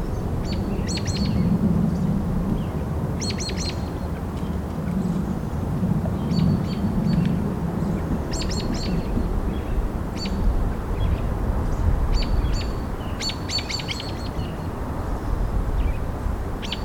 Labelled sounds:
American Robin (Turdus migratorius)
- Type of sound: call